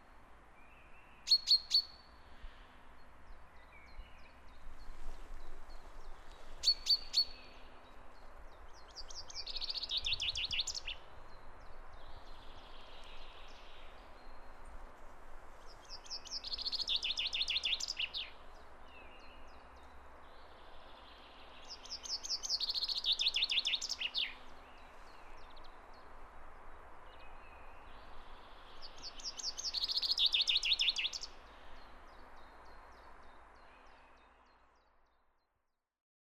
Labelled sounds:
Common Chaffinch (Fringilla coelebs)